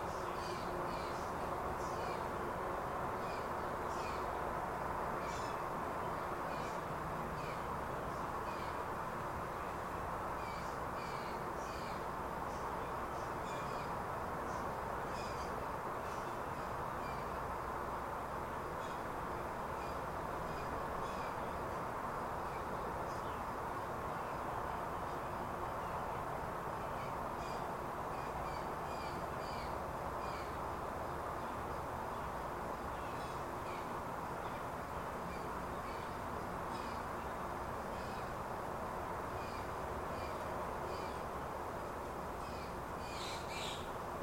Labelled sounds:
Blue Jay (Cyanocitta cristata)